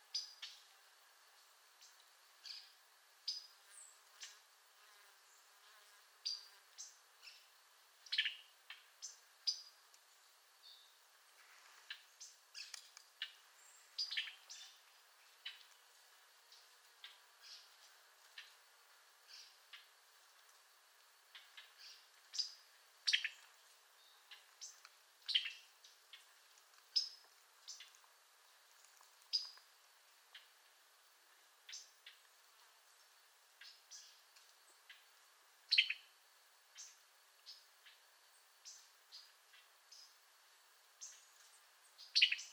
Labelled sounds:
Summer Tanager (Piranga rubra)
- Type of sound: call